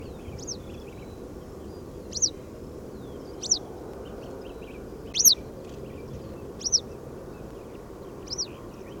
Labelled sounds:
Western Yellow Wagtail (Motacilla flava)
- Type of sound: flight call
- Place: Arrondissement de Jonzac (near Pommiers-Moulons), Charente-Maritime, Nouvelle-Aquitaine, France
- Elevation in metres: 50
- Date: 2022-04-12 08:30